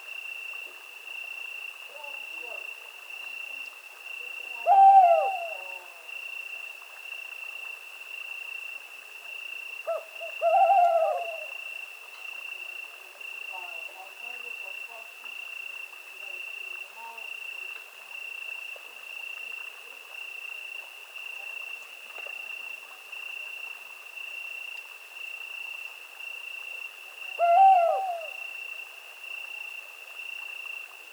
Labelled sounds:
Tawny Owl (Strix aluco)
- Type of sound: call